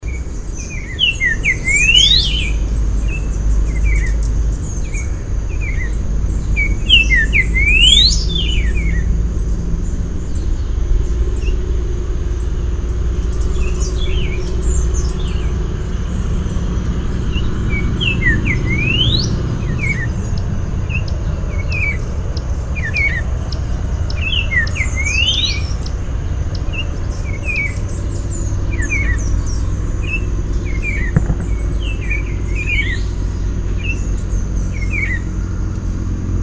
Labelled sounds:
Cinnamon-bellied Saltator (Saltator grandis)
- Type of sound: song
- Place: Sendero Heliconia, Pozo Azul, La Virgen Sarapiqui, Heredia, Costa Rica
- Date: 2010-06-18 5:41